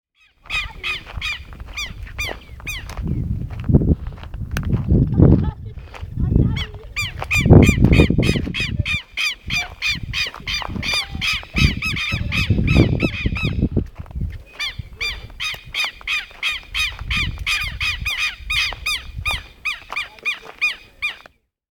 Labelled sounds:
Southern Lapwing (Vanellus chilensis)
- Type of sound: song
- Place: Brazil Pé da Serra da corcunda do camelo em um açude do Minador-Pão de Açúcar-Alagoas-Brasil, Brazil
- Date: 2012-03-18 15:24